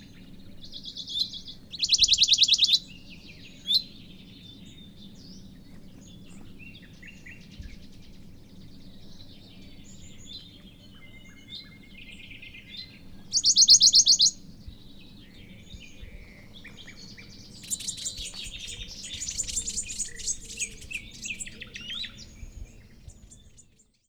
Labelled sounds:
Western Bonelli's Warbler (Phylloscopus bonelli)